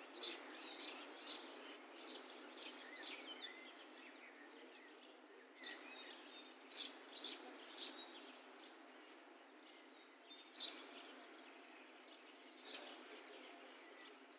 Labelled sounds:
House Sparrow (Passer domesticus)